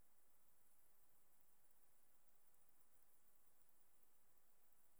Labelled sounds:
Long-winged Conehead (Conocephalus fuscus)
- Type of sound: calling song
- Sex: male
- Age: adult
- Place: Plasmolen Riethorsterweg, Netherlands
- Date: 2020-08-29 21:09